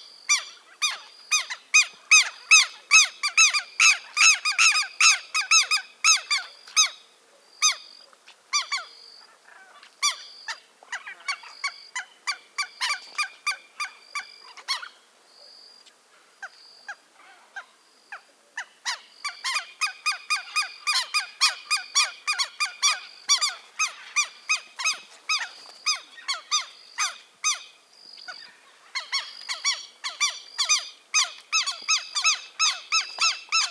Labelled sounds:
Southern Lapwing (Vanellus chilensis)
- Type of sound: call